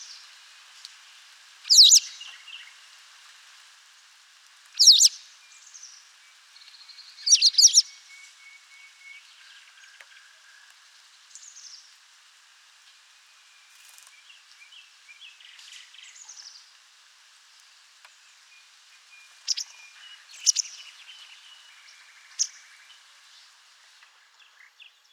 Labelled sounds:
White Wagtail (Motacilla alba)
- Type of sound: call, flight call
- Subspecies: personata
- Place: Mosuowan Research Station, Chang Ji, Xinjiang Province, China
- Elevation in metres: 340
- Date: 2018-05-13 10:30
- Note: Low intensity dry agriculture, scattered conifer plantation, shrub in desert research station. Normalised, 24dB HP filter at 1kHz